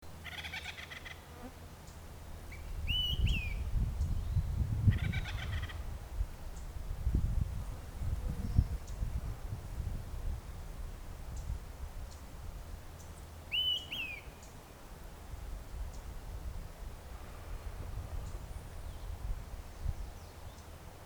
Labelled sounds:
Olive-sided Flycatcher (Contopus cooperi)
- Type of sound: song
- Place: Carretera al Nor-oeste de Rancho Ebenezer, Departamento de Francisco Morazán, Honduras
- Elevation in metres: 1700
- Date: 2017-09-16 08:30